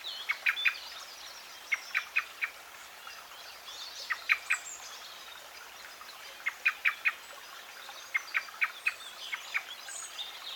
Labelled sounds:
Common Blackbird (Turdus merula)